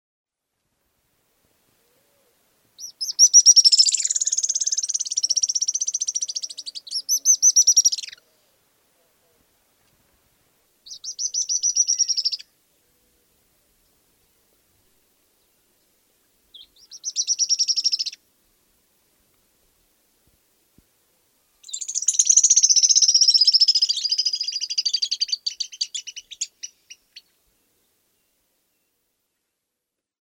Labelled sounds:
Stripe-crowned Spinetail (Cranioleuca pyrrhophia)
- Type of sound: call
- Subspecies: pyrrhophia
- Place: Estancia El Potrero (La Zanja), Gualeguaychu, Entre Rios, Argentina